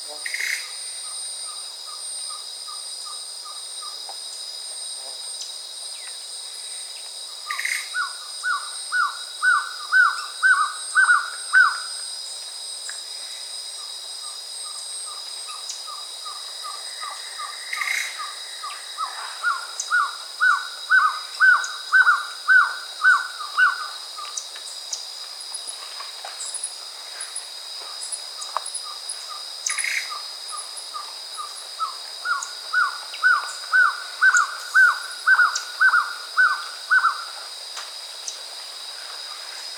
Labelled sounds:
Amazonian Trogon (Trogon ramonianus)
- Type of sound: song